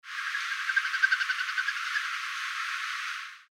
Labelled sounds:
Peruvian Booby (Sula variegata)
- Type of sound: call
- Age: adult
- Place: Algarrobo, San Antonio Province, Valparaíso, Chile
- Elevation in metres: 10
- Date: 2021-03-03 19:00
- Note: Vocalización emitida justo en el momento de aterrizar a una roca